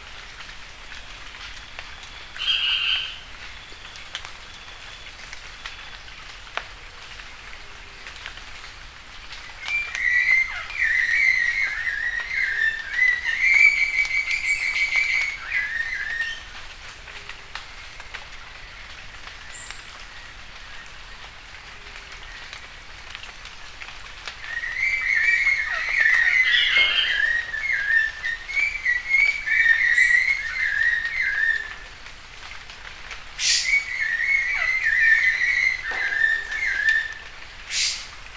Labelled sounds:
Blue-bellied Parrot (Triclaria malachitacea)
- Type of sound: ID certainty 100%. (Archiv. tape 322 side A track 2 seq. A)